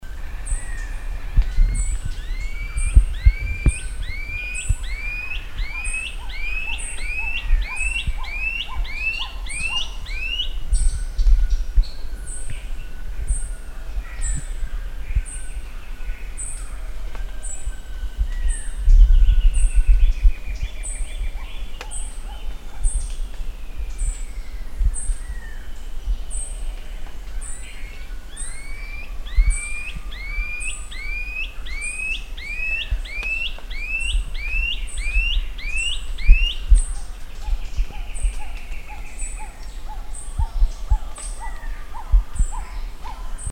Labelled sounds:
Grey Antwren (Myrmotherula menetriesii)
- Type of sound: song
- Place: Serra dos Caiabis, Alta Floresta - MT, Brazil
- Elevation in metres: 300
- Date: 2006-07-15 06:10
- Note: in tall forest on sandy substrate